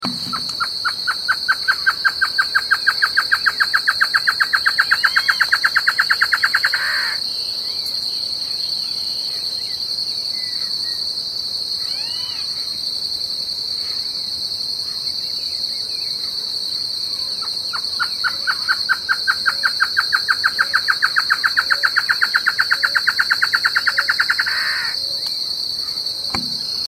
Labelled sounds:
Great Antshrike (Taraba major)
- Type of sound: song
- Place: Eldorado, Mato Grosso do Sul state, Brazil
- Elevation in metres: 340
- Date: 2008-12-16 06:50